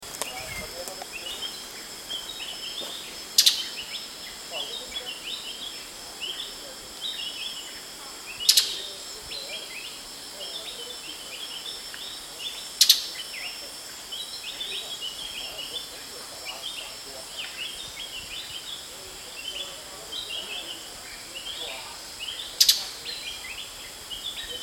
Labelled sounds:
Spectacled Spiderhunter (Arachnothera flavigaster)
- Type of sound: call
- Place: Bala, Thailand
- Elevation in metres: 80
- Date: 2018-04-24 08:00